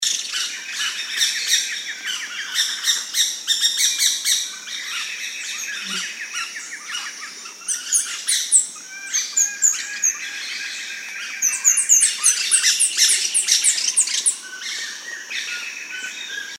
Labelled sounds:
Santarem Parakeet (Pyrrhura amazonum)
- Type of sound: call
- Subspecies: amazonum
- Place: Serra dos Carajás, PA, Brazil
- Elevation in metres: 250
- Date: 2006-01-21 11:20
- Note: A small flock perched